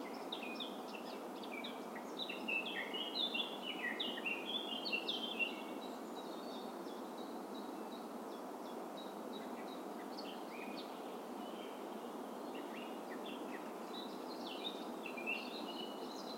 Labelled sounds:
Eurasian Blackcap (Sylvia atricapilla)
- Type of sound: song